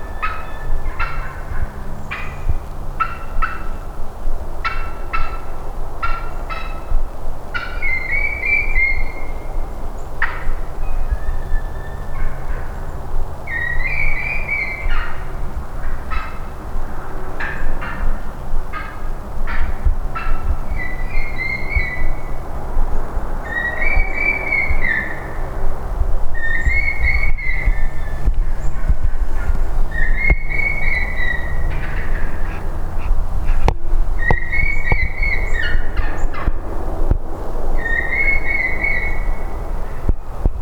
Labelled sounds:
Wild Turkey (Meleagris gallopavo)